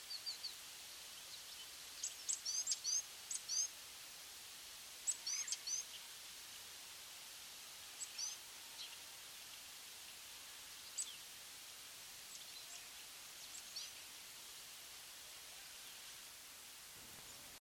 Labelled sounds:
Great Tit (Parus major)
- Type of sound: call